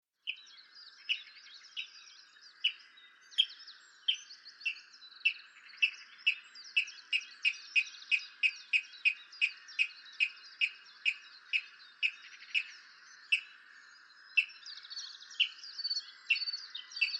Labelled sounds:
Water Rail (Rallus aquaticus)
- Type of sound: song
- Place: Scheldevallei, Schelderode, Oost-Vlaanderen, Belgium
- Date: 2007-04-09 07:30